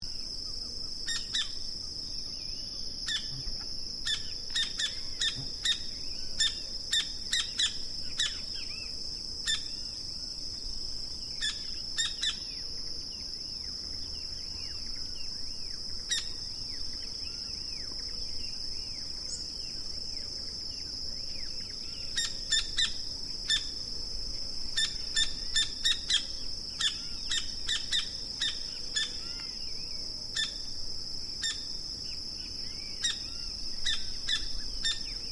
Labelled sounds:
Campo Flicker (Colaptes campestris)
- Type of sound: call
- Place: Reserva Ecológica de Guapi Açu (REGUA), RJ, Brazil
- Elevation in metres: 30
- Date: 2011-11-15 07:02
- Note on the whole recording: Sharp staccato calls from a bird in a short-stature tree. Recorded from the footpath near the wetland ponds